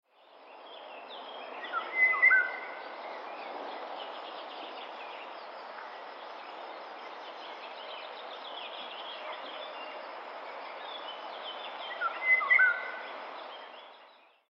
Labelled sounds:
Eurasian Golden Oriole (Oriolus oriolus)
- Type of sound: call, song
- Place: Ribeiras do Támega, Tamaguelos, Oímbra, Galicia, Spain
- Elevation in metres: 360
- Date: 2022-05-13 19:00
- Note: Singing in the poplar groves in the riverside